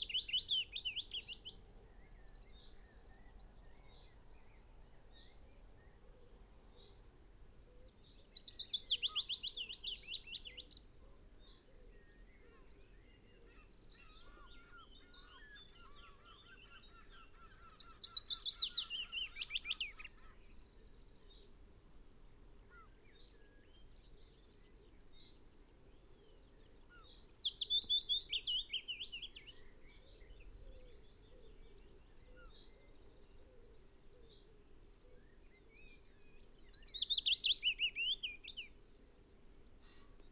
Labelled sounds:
Willow Warbler (Phylloscopus trochilus)
- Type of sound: song